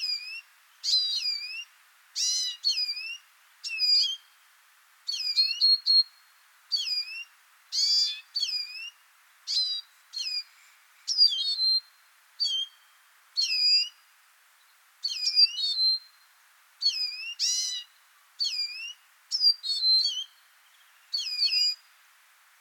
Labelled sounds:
Lesser Goldfinch (Spinus psaltria)